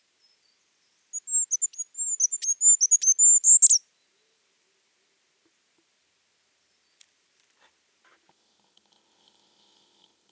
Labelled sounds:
Goldcrest (Regulus regulus)